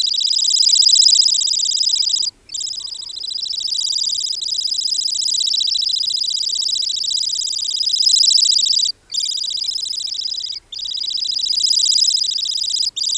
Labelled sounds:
Temminck's Stint (Calidris temminckii)
- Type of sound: song